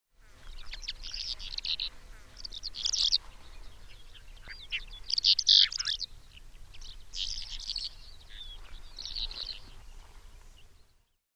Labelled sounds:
Bimaculated Lark (Melanocorypha bimaculata)
- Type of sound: call
- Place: Almaty region, Kazakhstan
- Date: 2023-05-26 12:15